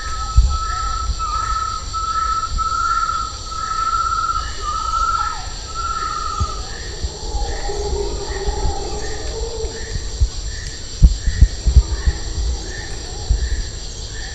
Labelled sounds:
Great Tinamou (Tinamus major)
- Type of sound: song